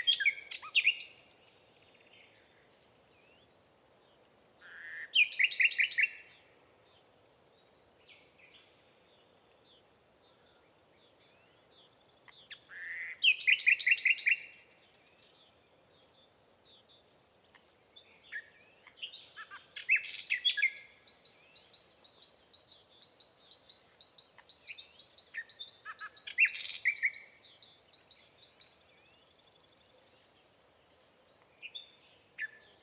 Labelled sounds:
Common Nightingale (Luscinia megarhynchos)
- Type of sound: song